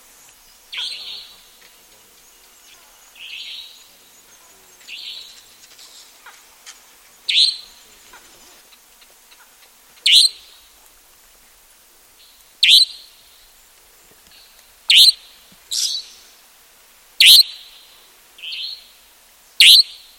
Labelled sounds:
Savanna Nightjar (Caprimulgus affinis)
- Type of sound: song
- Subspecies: timorensis
- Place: Leti Moa Lakor, Maluku Barat Daya, Maluku, Indonesia
- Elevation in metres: 90
- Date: 2014-10-14 18:30